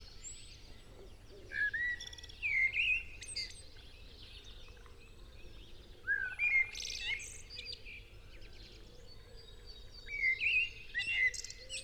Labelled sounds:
Common Blackbird (Turdus merula)
- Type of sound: song
- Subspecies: merula
- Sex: male
- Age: adult
- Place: Ryedale District (near Helperthorpe), North Yorkshire, England, United Kingdom
- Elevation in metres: 80
- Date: 2023-04-26 05:56